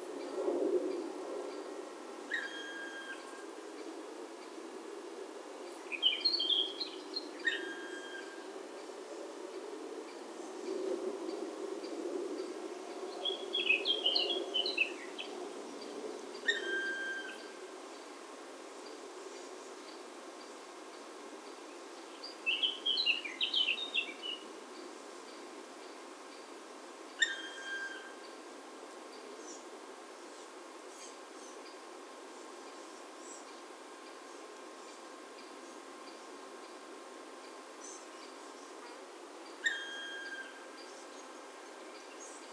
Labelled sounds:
Black Woodpecker (Dryocopus martius)